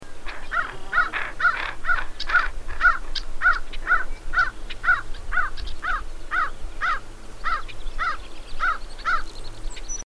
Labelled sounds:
American Crow (Corvus brachyrhynchos)
- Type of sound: km south of Fishing Lake, SK call
- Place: Canada
- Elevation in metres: 3
- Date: 2013-06-22 16:54